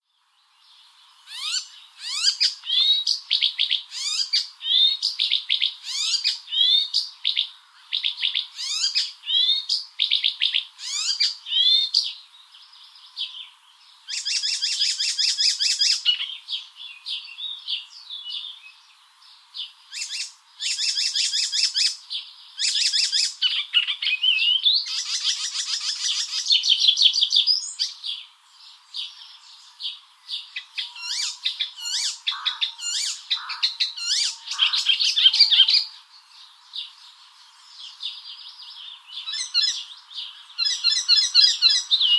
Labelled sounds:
Icterine Warbler (Hippolais icterina)
- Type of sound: song
- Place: Heide-Ruesdorf, Dithmarschen, Schleswig-Holstein, Germany
- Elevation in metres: 5
- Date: 2011-05-21
- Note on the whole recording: in a house pasture with hedges and trees